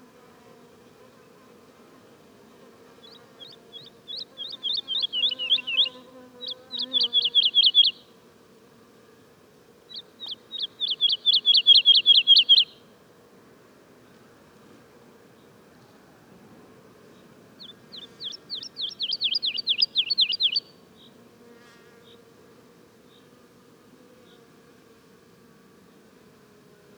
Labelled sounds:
Woodlark (Lullula arborea)
- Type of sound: song